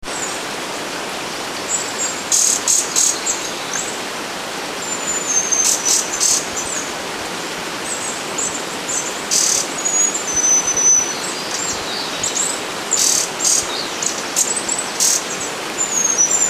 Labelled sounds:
Small Niltava (Niltava macgrigoriae)
- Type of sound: call, song
- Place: Wuyishan, Jiangxi, China
- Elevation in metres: 1700
- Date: 2010-04-05 14:00